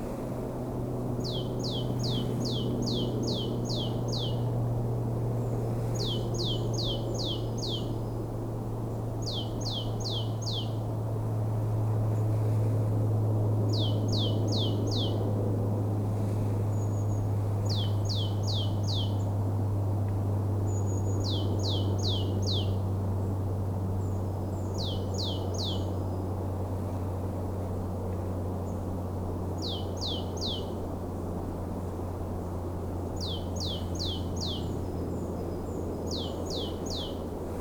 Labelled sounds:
Great Tit (Parus major)